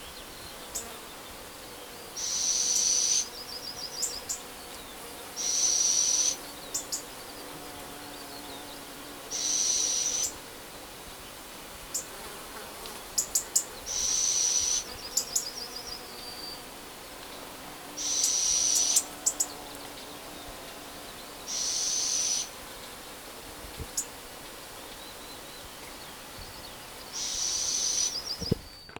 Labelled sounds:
Little Owl (Athene noctua)